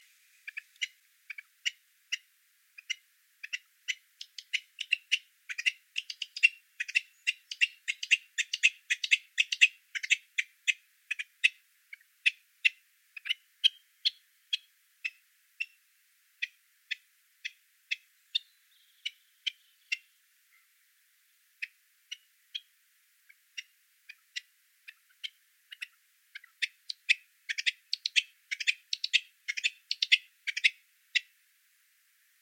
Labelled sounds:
Rock Partridge (Alectoris graeca)
- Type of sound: song
- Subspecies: saxatilis
- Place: Rüschegg, Schwarzenburg, Bern, Switzerland
- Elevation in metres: 1800
- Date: 2015-05-31 09:30
- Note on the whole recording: Southward exposed slope. Alpine meadow with boulders and scattered Fir trees. Bird singing in a Fir tree, ca. 1.5m above ground, flying off at end of recording. Same ind. as XC247001. After playback of it's own song